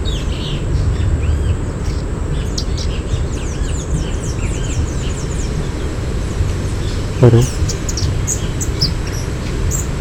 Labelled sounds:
Scaly-breasted Hummingbird (Phaeochroa cuvierii)
- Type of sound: song